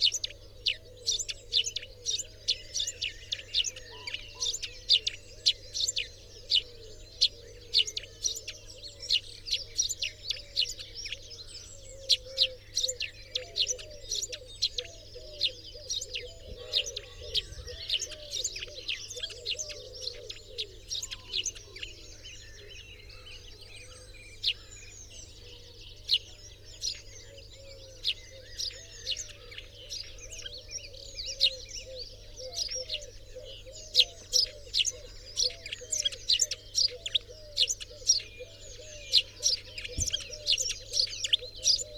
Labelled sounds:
Eurasian Tree Sparrow (Passer montanus)
- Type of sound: call